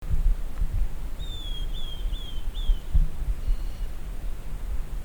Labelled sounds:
Chestnut-crowned Becard (Pachyramphus castaneus)
- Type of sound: song
- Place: Ramal Seringal Cachoeira, Xapuri, Acre, Brazil
- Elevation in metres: 260
- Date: 2013-06-28 08:30